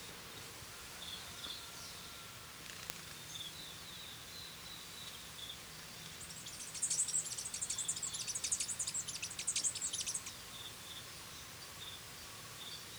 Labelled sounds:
Cinereous Conebill (Conirostrum cinereum)
- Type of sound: song